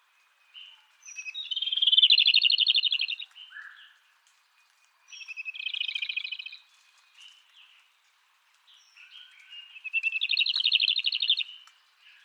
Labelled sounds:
Rufous-tailed Robin (Larvivora sibilans)
- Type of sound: song
- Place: Wu Yuan area, Shang Rao Shi, Jiang Xi Sheng, China
- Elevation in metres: 80
- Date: 2005-04-25 06:30
- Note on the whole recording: Low-intensity song. Dense evergreen secondary woodland with shrub/bamboo understorey. Normalised, 24dB HP 1kHz